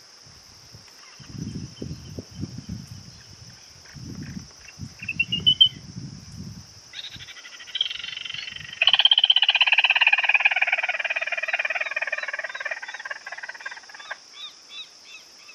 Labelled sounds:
Grey-breasted Crake (Laterallus exilis)
- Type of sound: song